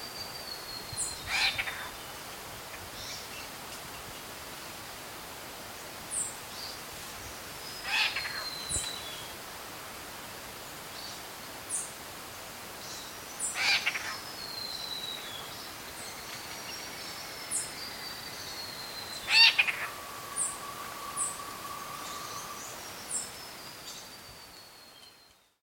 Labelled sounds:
Squirrel Cuckoo (Piaya cayana)
- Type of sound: call